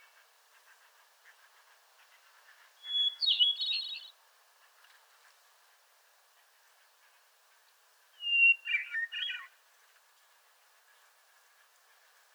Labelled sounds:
Hermit Thrush (Catharus guttatus)
- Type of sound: song